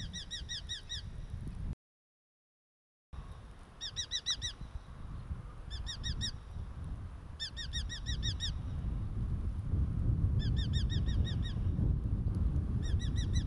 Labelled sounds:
Eurasian Hobby (Falco subbuteo)
- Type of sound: flight call